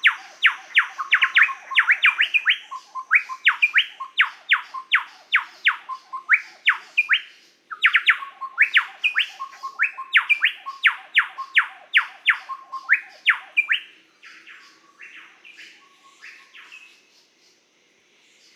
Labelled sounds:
Chowchilla (Orthonyx spaldingii)
- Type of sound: song